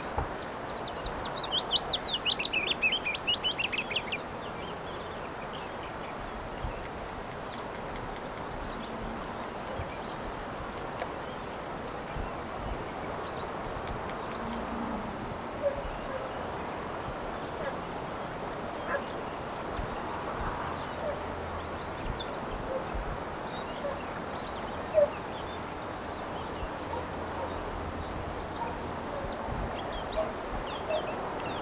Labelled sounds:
Willow Warbler (Phylloscopus trochilus)
- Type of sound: song